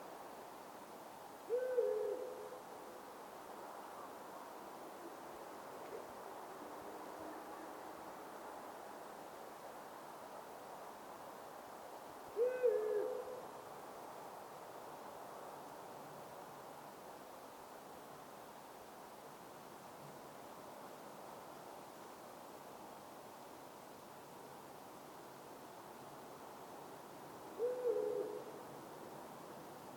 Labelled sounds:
Eurasian Eagle-Owl (Bubo bubo)
- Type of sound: call
- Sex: female
- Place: Kapellen, Antwerpen, Vlaanderen, Belgium
- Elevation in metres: 20
- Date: 2019-01-20 00:00